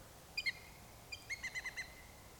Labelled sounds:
Little Grebe (Tachybaptus ruficollis)
- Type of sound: nocturnal flight call
- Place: Raizeux, Yvelines, Île-de-France, France
- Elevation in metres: 130
- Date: 2022-04-22 00:30